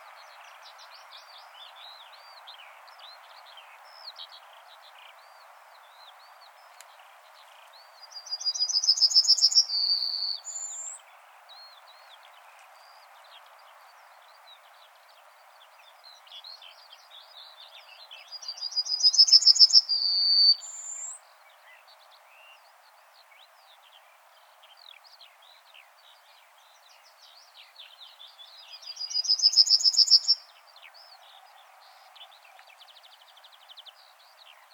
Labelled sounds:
Yellowhammer (Emberiza citrinella)
- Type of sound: song